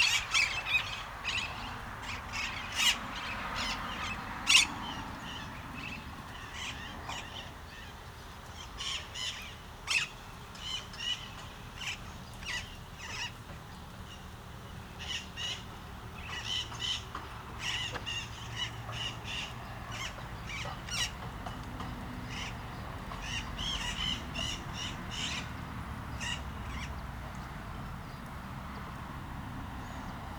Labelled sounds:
Slender-billed Parakeet (Enicognathus leptorhynchus)